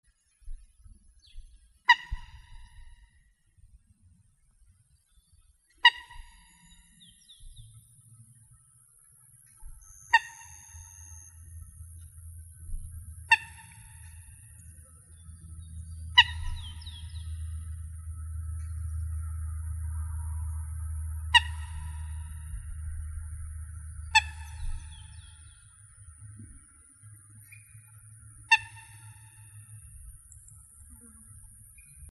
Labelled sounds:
Common Gallinule (Gallinula galeata)
- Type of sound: song
- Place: Sítio Moita, Cláudio, Minas Gerais, Brazil
- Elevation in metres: 800
- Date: 2014-01-04 10:00